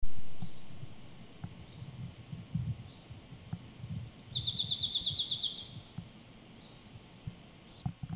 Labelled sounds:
Wood Warbler (Phylloscopus sibilatrix)
- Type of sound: aberrant, song
- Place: Agnhammar, Grums Municipality, Värmlands län, Sweden
- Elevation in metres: 60
- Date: 2015-05-10 15:00